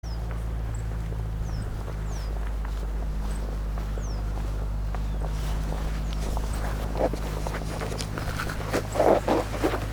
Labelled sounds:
Black-and-yellow Tanager (Chrysothlypis chrysomelas)
- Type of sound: call
- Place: Poás Volcano National Park, Poás, Alajuela, Costa Rica
- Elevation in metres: 2500
- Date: 2017-01-25 07:00